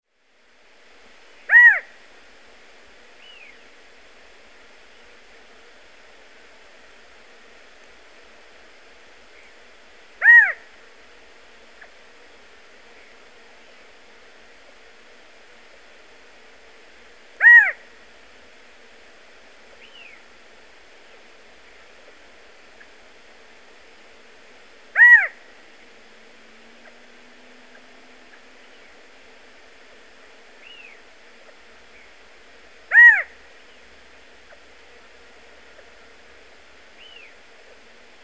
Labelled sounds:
California Quail (Callipepla californica)
- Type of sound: call
- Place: PN Lago Puelo, Chubut, Argentina